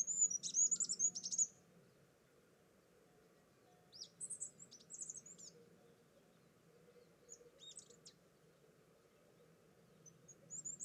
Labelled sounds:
Goldcrest (Regulus regulus)